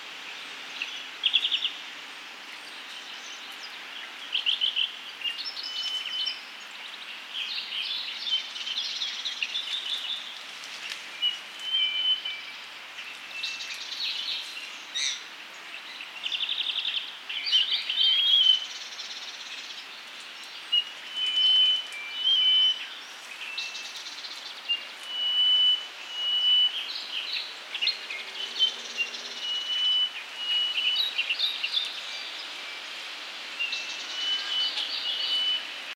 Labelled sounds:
Little Grassbird (Poodytes gramineus)
- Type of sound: song